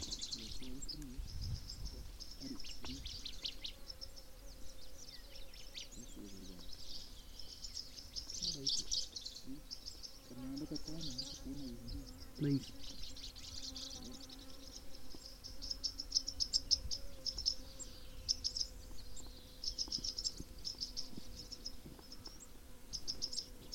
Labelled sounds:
Scarlet-tufted Sunbird (Nectarinia johnstoni)
- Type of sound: song
- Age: adult
- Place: Nkanda, Wilaya ya Kisoro, Mkoa wa Magharibi, Uganda
- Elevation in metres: 3400
- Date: 2005-11-19 12:00
- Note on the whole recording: No modification. The recording was taken on the rim of the Gahinga Volcano crater, in the afro-alpine vegetation zone. I saw Scarlet-tufted Sunbirds, but we were in a cloud and I did not see if it was the Scarlet-tufted Sunbird singing and calling. The only other songbird in this area was Streaky Seedeater. Compared with the other recordings on Xenocanto by this species, I believe it was indeed the Scarlet-tufted Sunbirds making the calls. Unfortunately, the guides were constantly talking here